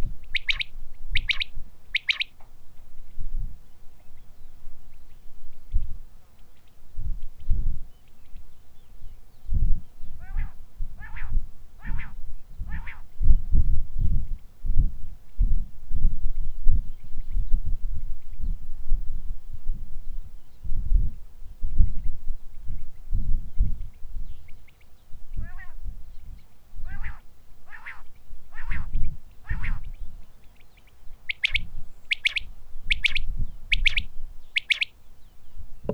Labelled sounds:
Common Quail (Coturnix coturnix)
- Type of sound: song